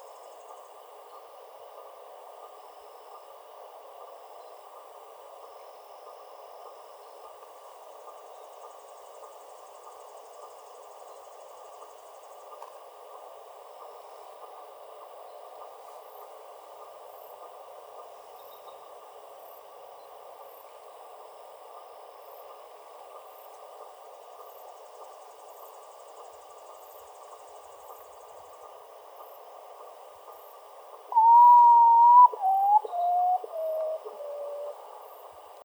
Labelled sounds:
Common Potoo (Nyctibius griseus)
- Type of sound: song